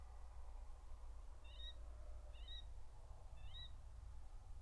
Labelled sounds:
Little Grebe (Tachybaptus ruficollis)
- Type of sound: nocturnal flight call
- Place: Kristinelund, Mörbylånga Municipality, Kalmar län, Sweden
- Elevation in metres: 20
- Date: 2022-05-15 22:34
- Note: Not at all familiar with this call, any suggestions very welcome